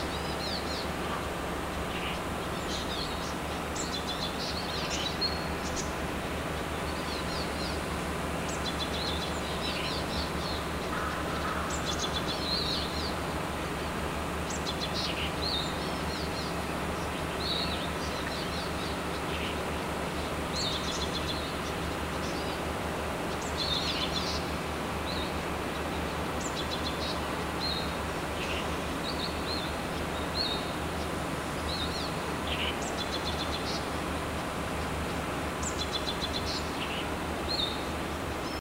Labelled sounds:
Japanese Tit (Parus minor)
- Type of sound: call